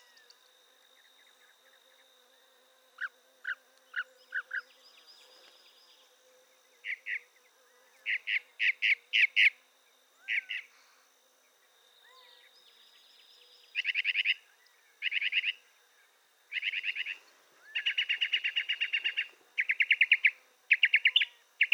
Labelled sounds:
Northern Mockingbird (Mimus polyglottos)
- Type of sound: song